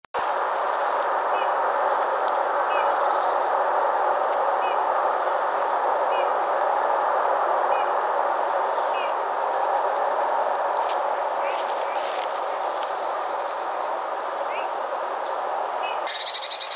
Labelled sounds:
Eurasian Bullfinch (Pyrrhula pyrrhula)
- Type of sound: call
- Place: Bratislava, Bratislava IV, Bratislava Region, Slovakia
- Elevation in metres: 140
- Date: 2022-01-08 11:00
- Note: Normalized, high-pass filter aplied, removed small part of noises (miliseconds) from the recording Riverine forest, cold weather